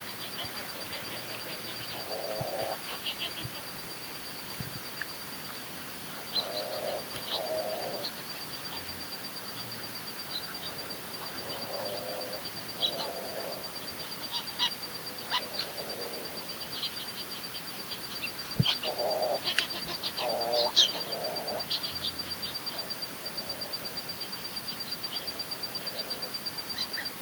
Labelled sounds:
Galapagos Petrel (Pterodroma phaeopygia)
- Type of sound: call, flight call
- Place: Royal Palm Resort, Santa Cruz, Galápagos, Ecuador
- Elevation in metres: 500
- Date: 2016-06-19 02:35
- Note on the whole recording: Olympus LS14, internal mic